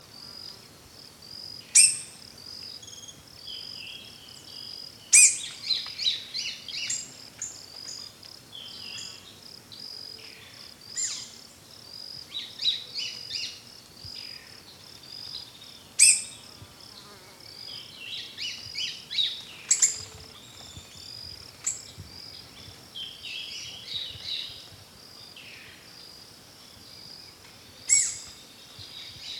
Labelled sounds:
Black-throated Grosbeak (Saltator fuliginosus)
- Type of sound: call
- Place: Ubatuba - Folha Seca road, Sao Paulo, Brazil
- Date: 2004-07-23 10:45
- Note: ID certainty 100%. (Archiv. tape 322 side B track 6 seq. A)